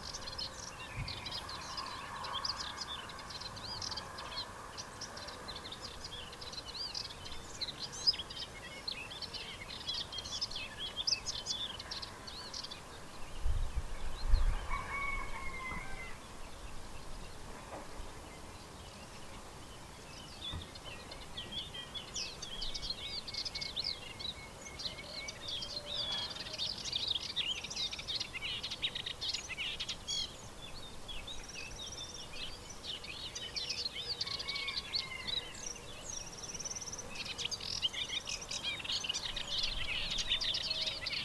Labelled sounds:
Melodious Warbler (Hippolais polyglotta)
- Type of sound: song